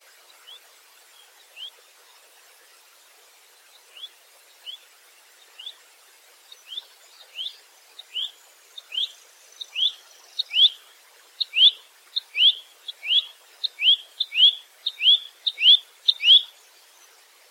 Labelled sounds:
Przevalski's Nuthatch (Sitta przewalskii)
- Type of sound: call
- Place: Qinghai; Nanqian Forest, China
- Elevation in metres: 3900
- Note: Previously published on AVoCet as AV4320. Certainty: seen. ID determined by: 100%. GPS: Threatened Birds of Asia. Habitat: spruce trees. noise reduction